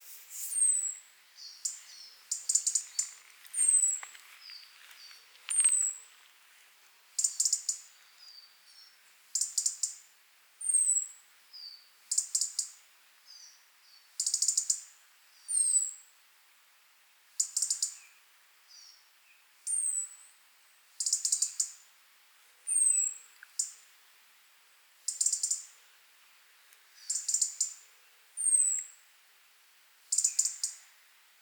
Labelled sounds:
European Robin (Erithacus rubecula)
- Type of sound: alarm call, call
- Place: Laupersdorf, Thal, Solothurn, Switzerland
- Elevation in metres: 950
- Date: 2015-07-26 06:38